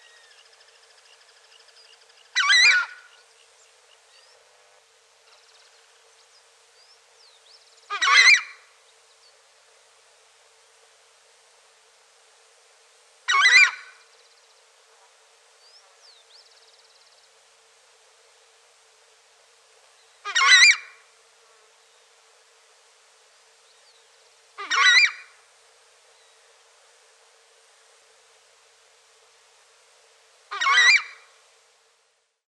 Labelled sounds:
Southern Screamer (Chauna torquata)
- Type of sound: call